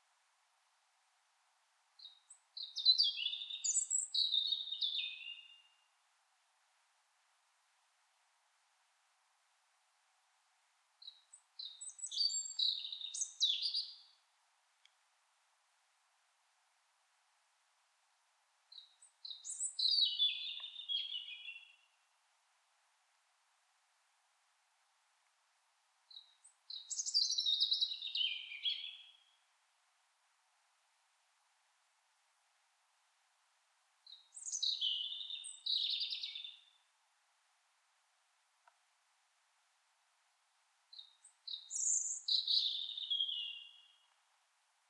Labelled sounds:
European Robin (Erithacus rubecula)
- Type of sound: song